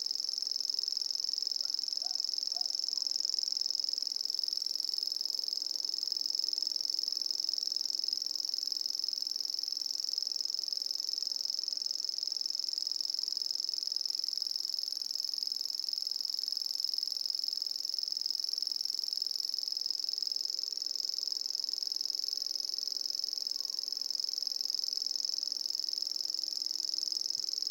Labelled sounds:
Common Grasshopper Warbler (Locustella naevia)
- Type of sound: song